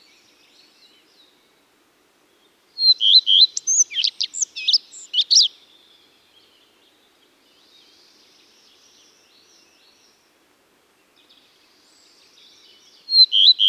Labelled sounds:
Common Redstart (Phoenicurus phoenicurus)
- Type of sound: song